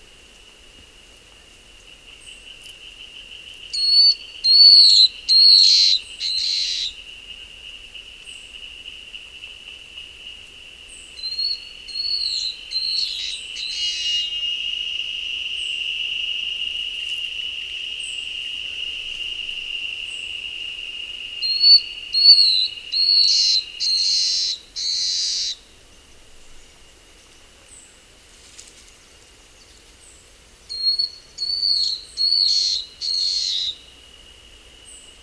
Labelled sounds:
Scaled Antbird (Drymophila squamata)
- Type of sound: song